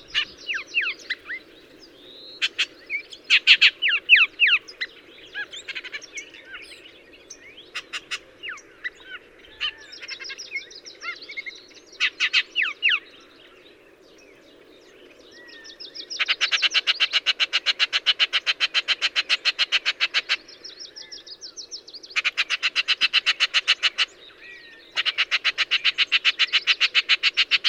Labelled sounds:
Bullock's Oriole (Icterus bullockii)